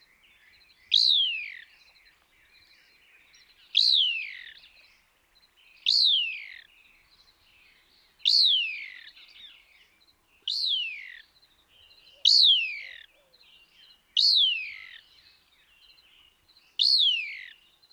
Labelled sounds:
Couch's Kingbird (Tyrannus couchii)
- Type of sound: call